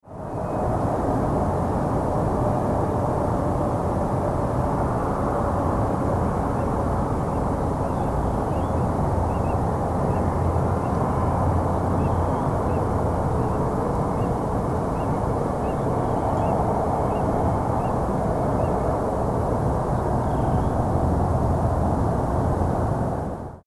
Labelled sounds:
Eurasian Teal (Anas crecca)
- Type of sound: flight call, nocturnal flight call
- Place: Helsinki, Helsinki, Uusimaa, Finland
- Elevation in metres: 40
- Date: 2019-04-18 02:07